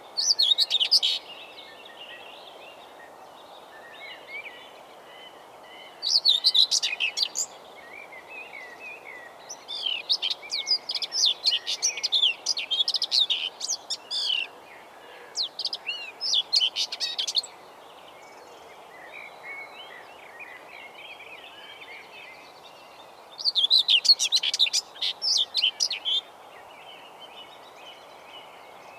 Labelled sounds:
Common Whitethroat (Curruca communis)